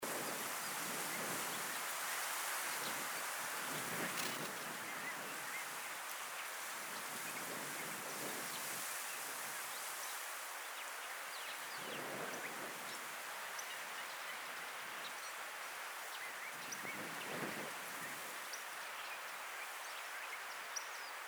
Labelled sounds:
Curve-billed Thrasher (Toxostoma curvirostre)
- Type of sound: song
- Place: Edinburg, Hidalgo, Texas, United States
- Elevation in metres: 20
- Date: 2014-12-25 11:30